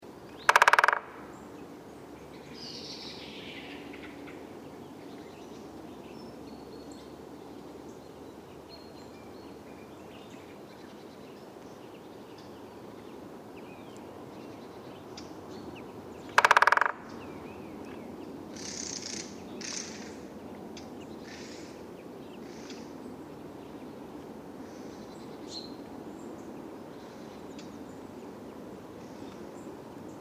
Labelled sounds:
Great Spotted Woodpecker (Dendrocopos major)
- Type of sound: drumming
- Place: La Conca de Barberà (near Les Masies), Catalunya, Spain
- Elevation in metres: 550
- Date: 2016-12-29 09:35